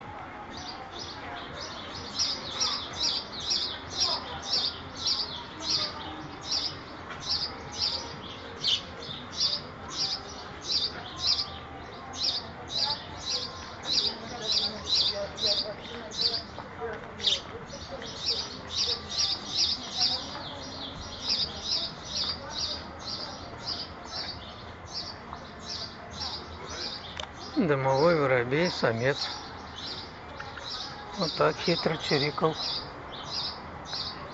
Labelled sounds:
House Sparrow (Passer domesticus)
- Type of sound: song
- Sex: male
- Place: Cheboksary, gorod Cheboksary, Chuvashia, Russian Federation
- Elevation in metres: 100
- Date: 2013-06-02 16:00